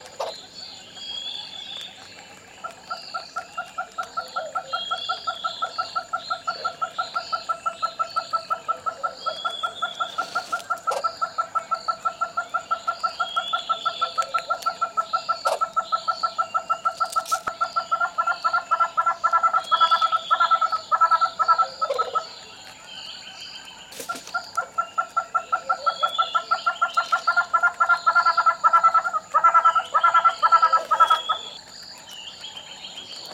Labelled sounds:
Southern Red-billed Hornbill (Tockus rufirostris)
- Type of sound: call
- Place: Hoedspruit, South Africa
- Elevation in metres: 550
- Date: 2021-02-04 06:30